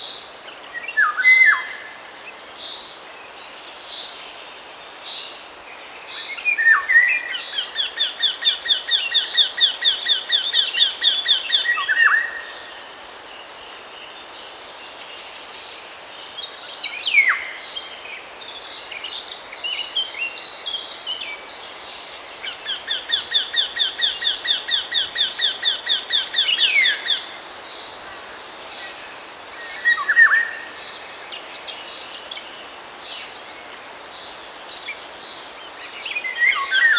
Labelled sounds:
Eurasian Wryneck (Jynx torquilla)
- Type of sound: song